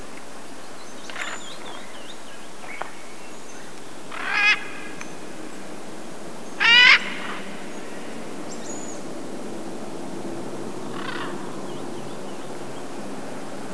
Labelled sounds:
Military Macaw (Ara militaris)
- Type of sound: flight call
- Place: Km 260 on Hwy 16 to Yecora, Sonora, Mexico
- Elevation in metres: 1700
- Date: 2015-08-15 11:00
- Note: Pair flying high together calling. One individual showed wing molt in the middle primaries, second individual showed tail molt. XC269272 same pair flying over and part of this longer clip. Recording amplified